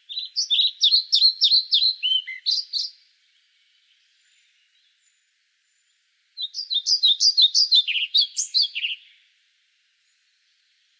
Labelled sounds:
European Pied Flycatcher (Ficedula hypoleuca)
- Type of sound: song